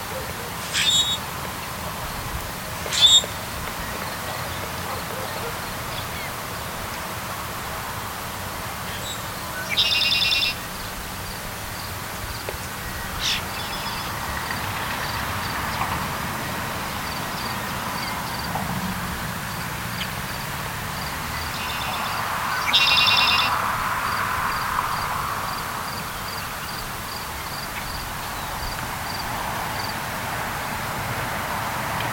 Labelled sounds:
Common Grackle (Quiscalus quiscula)
- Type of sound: song
- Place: Sandy Hook, Monmouth Co., NJ, United States
- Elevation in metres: 0
- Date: 2020-06-05 08:00
- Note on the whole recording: Bayside